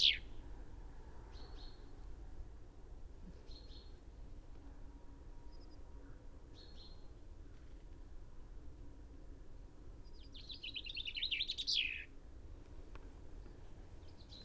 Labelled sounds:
Common Chaffinch (Fringilla coelebs)